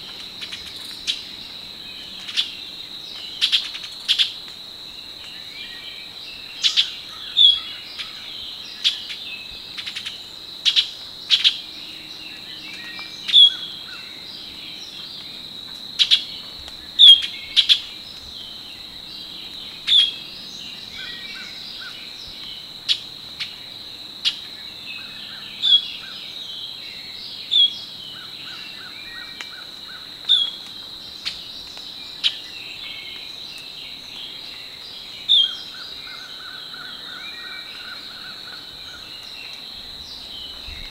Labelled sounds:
Orchard Oriole (Icterus spurius)